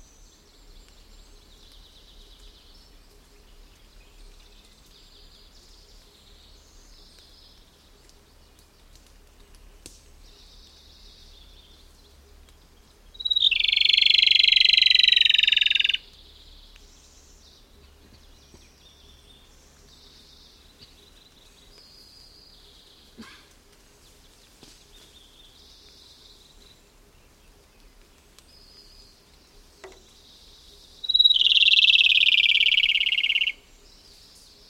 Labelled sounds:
Rufous-tailed Robin (Larvivora sibilans)
- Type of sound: song